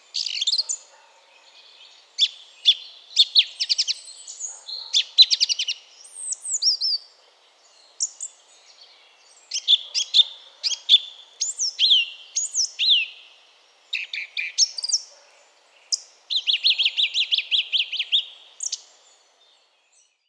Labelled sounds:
Song Thrush (Turdus philomelos)
- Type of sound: song